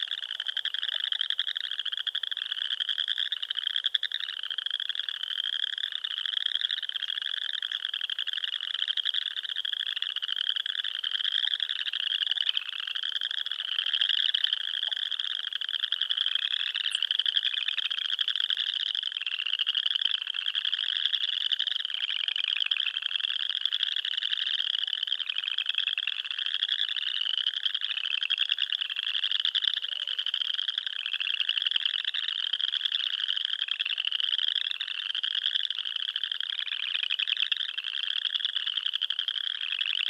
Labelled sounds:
Cajun Chorus Frog (Pseudacris fouquettei)
- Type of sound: advertisement call